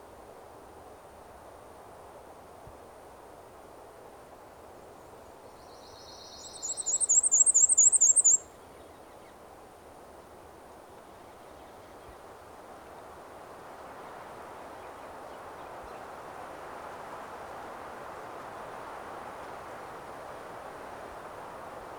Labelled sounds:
Black-and-white Warbler (Mniotilta varia)
- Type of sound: song